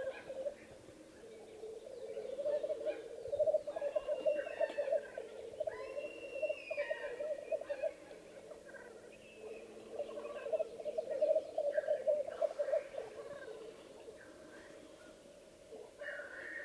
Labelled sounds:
Black Grouse (Lyrurus tetrix)
- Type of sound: lekking/play